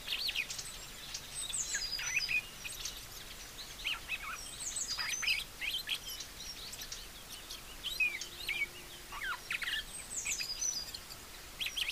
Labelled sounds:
Song Thrush (Turdus philomelos)
- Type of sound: subsong